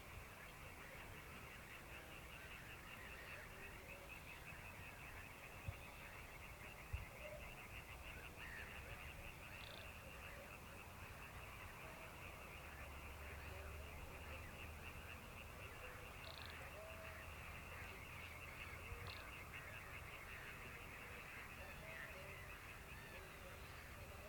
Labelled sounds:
Baillon's Crake (Zapornia pusilla)
- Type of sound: song